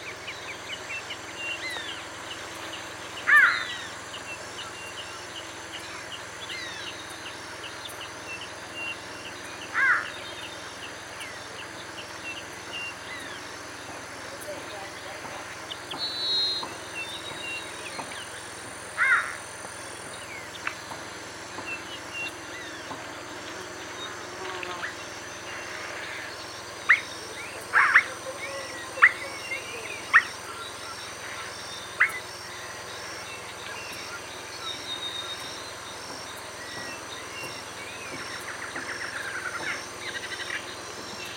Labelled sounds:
Barred Antshrike (Thamnophilus doliatus)